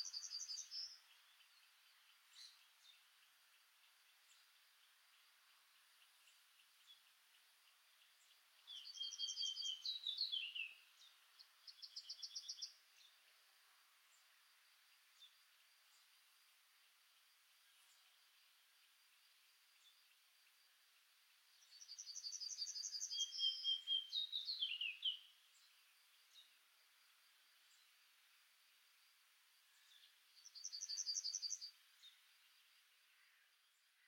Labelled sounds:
Yellowhammer (Emberiza citrinella)
- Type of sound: song